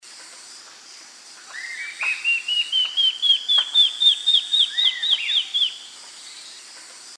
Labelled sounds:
Olivaceous Woodcreeper (Sittasomus griseicapillus)
- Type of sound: song
- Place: Parque Estadual Chandless, Santa Rosa do Purus, Acre, Brazil
- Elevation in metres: 280
- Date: 2008-08-09 13:05
- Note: DCB 632-18